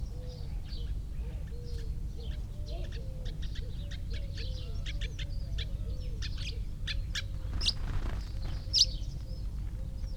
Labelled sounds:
Eurasian Tree Sparrow (Passer montanus)
- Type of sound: call
- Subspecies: montanus
- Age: adult
- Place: Ryedale District, (near Helperthorpe) North Yorkshire, England, United Kingdom
- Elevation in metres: 80
- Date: 2022-01-15 08:23
- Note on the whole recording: Tree sparrow call ... xlr sass upward pointing to Zoom H5 ... unattended time edited extended recording ... background noise